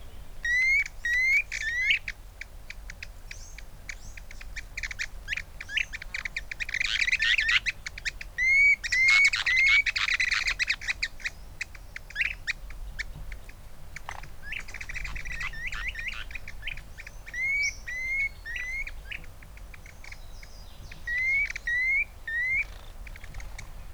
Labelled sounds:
Planalto Tyrannulet (Phyllomyias fasciatus)
- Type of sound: call, song
- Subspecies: brevirostris
- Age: adult
- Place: Poções, State of Bahia, Brazil
- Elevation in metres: 900
- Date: 2023-07-02 11:00